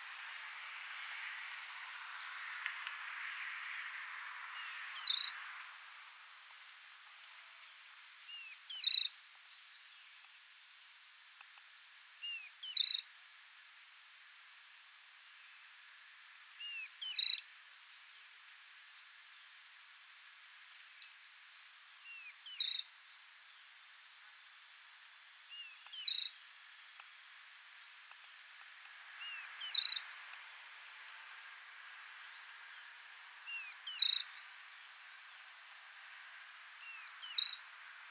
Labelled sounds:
Taiwan Fulvetta (Fulvetta formosana)
- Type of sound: song